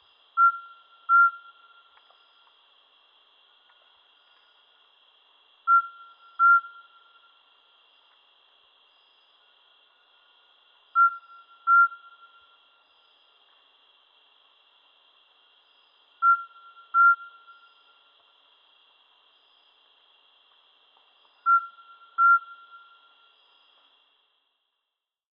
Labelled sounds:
Mountain Scops Owl (Otus spilocephalus)
- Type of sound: song